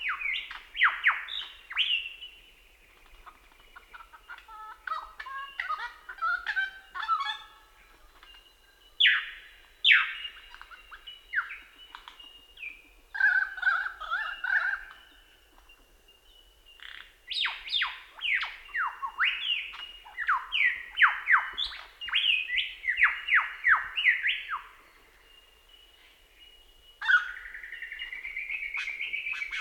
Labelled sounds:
Superb Lyrebird (Menura novaehollandiae)
- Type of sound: song